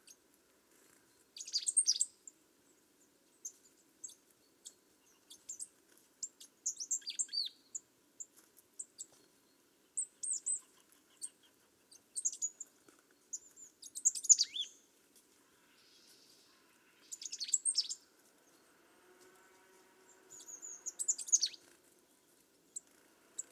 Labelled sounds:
Marsh Tit (Poecile palustris)
- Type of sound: song, subsong, odd song
- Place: Raizeux, Yvelines, Île-de-France, France
- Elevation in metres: 130
- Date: 2021-12-21 16:00